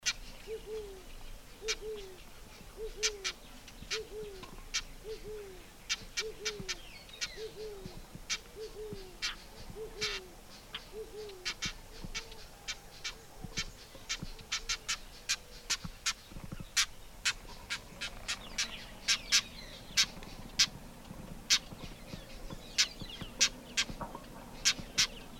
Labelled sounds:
Pied Wheatear (Oenanthe pleschanka)
- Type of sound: call
- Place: Bale, Oromia, Ethiopia
- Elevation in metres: 2800
- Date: 2011-11-05 06:42
- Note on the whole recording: Along the road